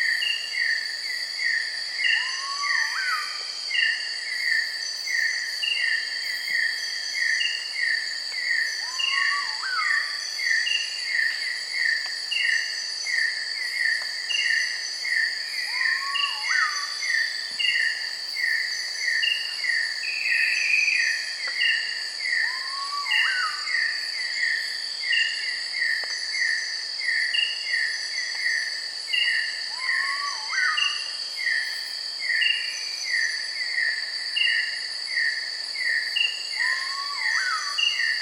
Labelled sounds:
Gould's Frogmouth (Batrachostomus stellatus)
- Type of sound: call